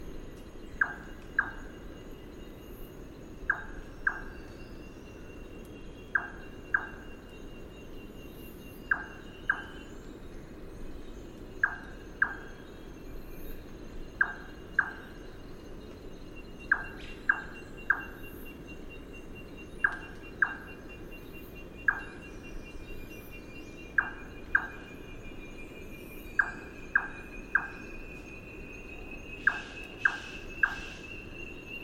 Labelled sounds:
Large-tailed Nightjar (Caprimulgus macrurus)
- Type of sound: song
- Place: Seram Utara, Kabupaten Maluku Tengah, Maluku, Indonesia
- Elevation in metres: 2400
- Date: 2017-08-30 04:00